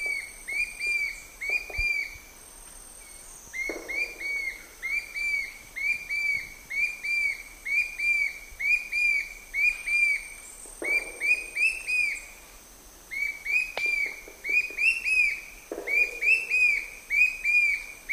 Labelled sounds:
Citron-bellied Attila (Attila citriniventris)